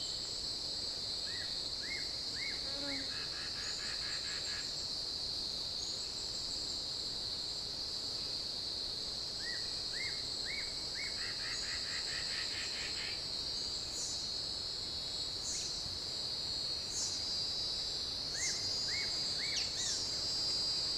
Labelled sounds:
Pearly Antshrike (Megastictus margaritatus)
- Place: PNN Chiribiquete, cuñaré, Colombia
- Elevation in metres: 350
- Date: 2000-01-11